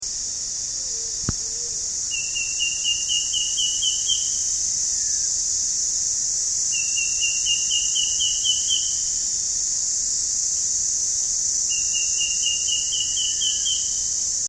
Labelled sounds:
Moluccan Drongo-Cuckoo (Surniculus musschenbroeki)
- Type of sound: song
- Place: Kokolomboi, Peleng - site 2 above village, Indonesia
- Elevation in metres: 900
- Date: 2016-08-27 08:54